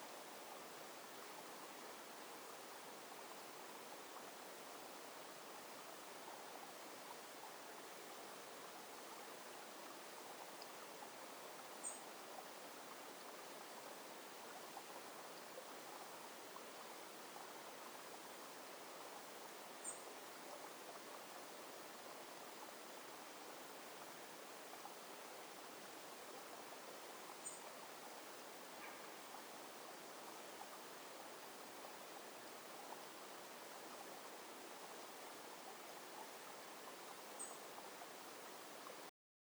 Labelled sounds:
European Robin (Erithacus rubecula)
- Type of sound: call